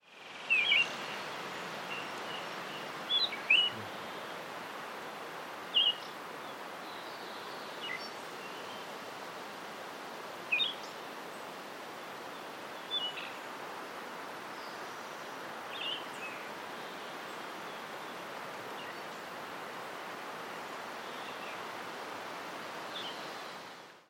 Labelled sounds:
Siberian Thrush (Geokichla sibirica)
- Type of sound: song
- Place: Road to Teplie Ozera, Irkutsk Oblast, Russian Federation
- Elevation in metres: 480
- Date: 2019-06-02 05:00